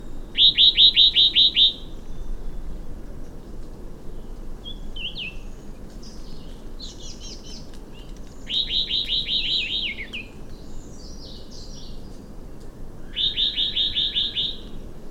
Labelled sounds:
Mangrove Vireo (Vireo pallens)
- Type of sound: song
- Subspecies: salvini
- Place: Chemuyil predio el venado Tulum, Quintana Roo, Mexico
- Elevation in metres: 10
- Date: 2018-12-05 09:00